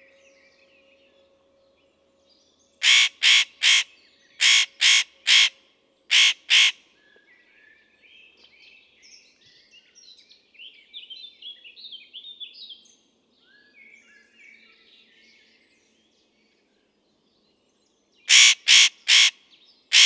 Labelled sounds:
Spotted Nutcracker (Nucifraga caryocatactes)
- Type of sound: call